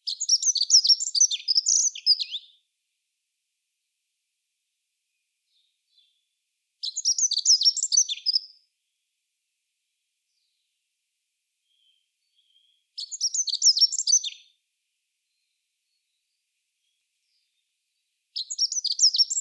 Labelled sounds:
Dunnock (Prunella modularis)
- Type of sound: song